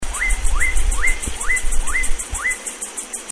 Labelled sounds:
Black-capped Donacobius (Donacobius atricapilla)
- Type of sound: song
- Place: Piracicaba, São Paulo, Brazil
- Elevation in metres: 500
- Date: 2011-02-05 16:30